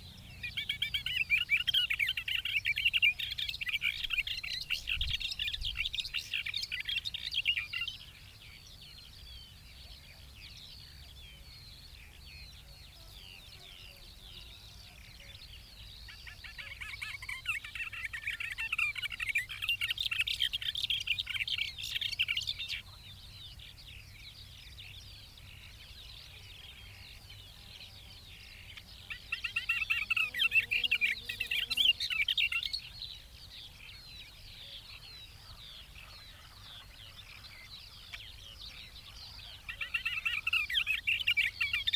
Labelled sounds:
Booted Warbler (Iduna caligata)
- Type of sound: song